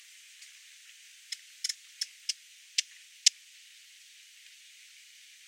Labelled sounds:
Cinnamon Hummingbird (Amazilia rutila)
- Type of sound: call
- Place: restaurant Chiquila, Mexico
- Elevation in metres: 0
- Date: 2016-08-19 07:30